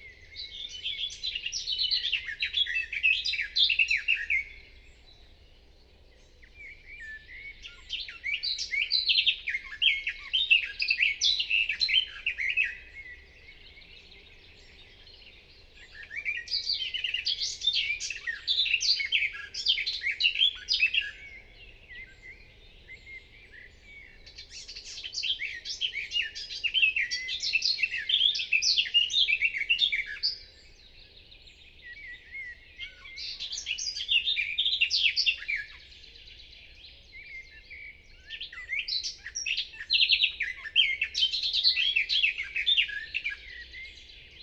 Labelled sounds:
Garden Warbler (Sylvia borin)
- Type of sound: song